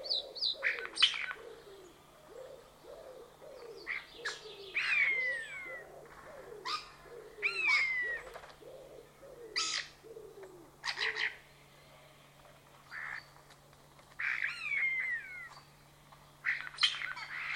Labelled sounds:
Common Starling (Sturnus vulgaris)
- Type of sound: song